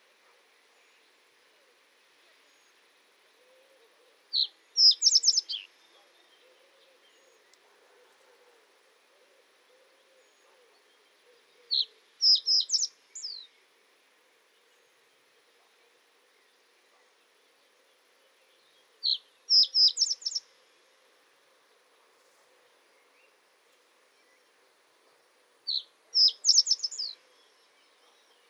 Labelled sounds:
Common Reed Bunting (Emberiza schoeniclus)
- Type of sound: song